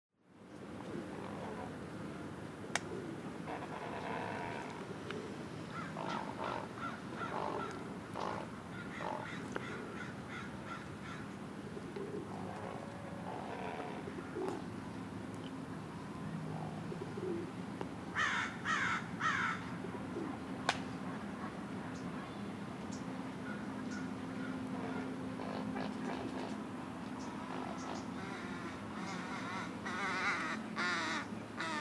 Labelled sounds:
Great Blue Heron (Ardea herodias)
- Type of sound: call
- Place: J Street Marina, Chula Vista, San Diego Co, California, United States
- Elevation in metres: 0
- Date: 2016-12-31 07:29
- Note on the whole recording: three in trees exchanging bill snaps, one does breeding call at 1:00